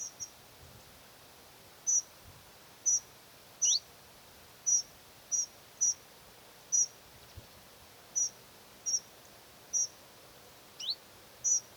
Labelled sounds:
Dunnock (Prunella modularis)
- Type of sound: call